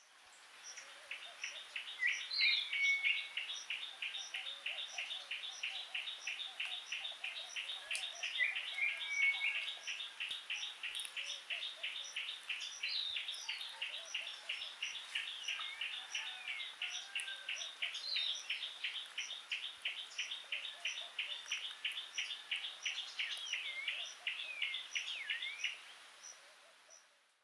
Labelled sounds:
Yellow-breasted Apalis (Apalis flavida)
- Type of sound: song
- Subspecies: caniceps
- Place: Réserve Naturelle Communautaire de Dindefelo, Kédougou, Senegal
- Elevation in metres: 240
- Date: 2018-02-25 08:00